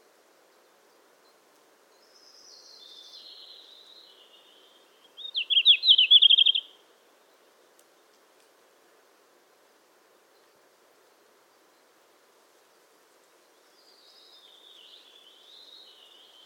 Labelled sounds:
Red-flanked Bluetail (Tarsiger cyanurus)
- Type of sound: song